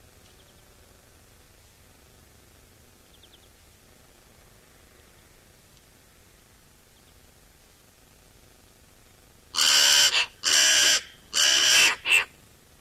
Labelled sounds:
Hooded Crow (Corvus cornix)